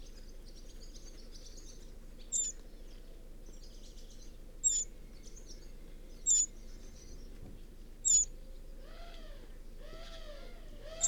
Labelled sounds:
Eurasian Wren (Troglodytes troglodytes)
- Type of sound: call
- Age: juvenile
- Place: Ryedale District (near Helperthorpe), North Yorkshire, England, United Kingdom
- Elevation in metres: 80
- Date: 2014-07-20 07:39
- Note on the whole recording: Wren fledglings call ... just left the nest ... not filtered ... parabolic ... car sounds